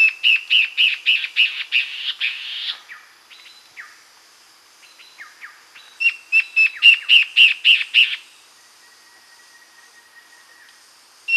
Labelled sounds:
Yellow-breasted Warbling Antbird (Hypocnemis subflava)